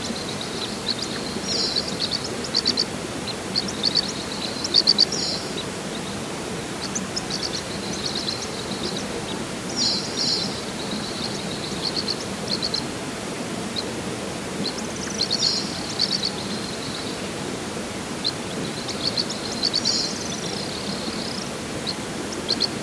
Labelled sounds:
Scale-throated Earthcreeper (Upucerthia dumetaria)
- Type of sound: dawnsong